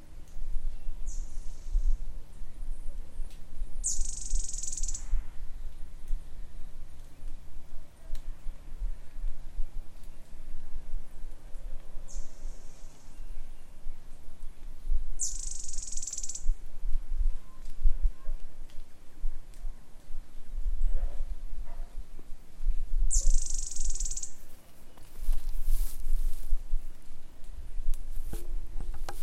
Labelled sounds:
Cinnamon Flycatcher (Pyrrhomyias cinnamomeus)
- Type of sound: song